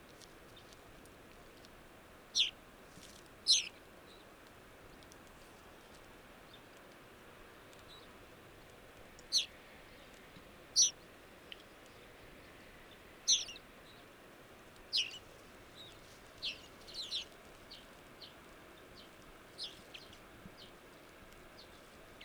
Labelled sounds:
Black Rosy Finch (Leucosticte atrata)
- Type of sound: call